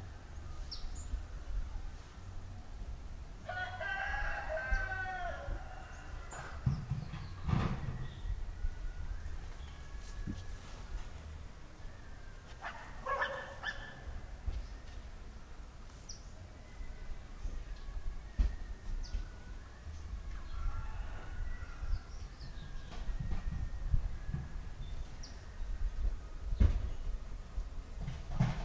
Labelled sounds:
Rufous-collared Sparrow (Zonotrichia capensis)
- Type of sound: call